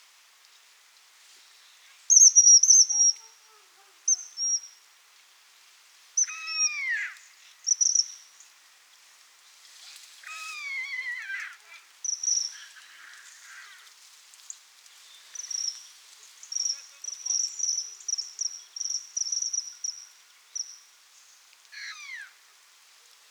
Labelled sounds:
Common Kingfisher (Alcedo atthis)
- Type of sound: flight call
- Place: Herblay, Val-d'Oise, Île-de-France, France
- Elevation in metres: 20
- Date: 2019-11-17 09:00